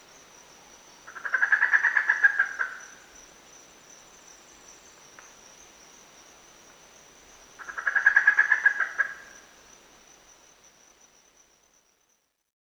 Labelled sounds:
Germain's Peacock-Pheasant (Polyplectron germaini)
- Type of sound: song